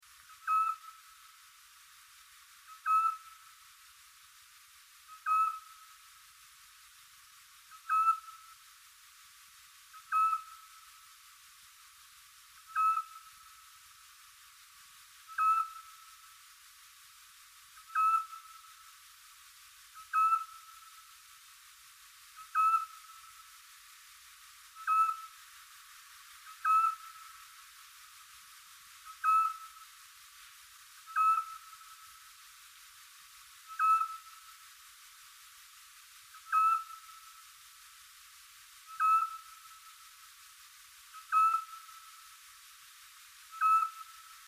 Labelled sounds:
Eurasian Scops Owl (Otus scops)
- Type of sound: song
- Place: Riseberga, Ljungbyhed, Skåne, Sweden
- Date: 1993-06-03